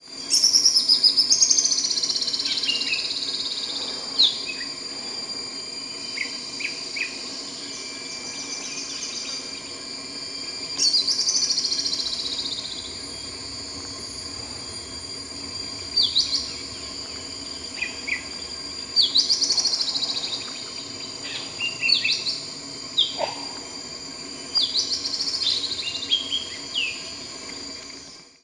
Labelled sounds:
Violet Cuckoo (Chrysococcyx xanthorhynchus)
- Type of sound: call
- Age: adult
- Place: Johor, Panti Forest Reserve, Bunker Trail, cKm5, Malaysia
- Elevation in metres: 40
- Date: 2020-07-20 15:30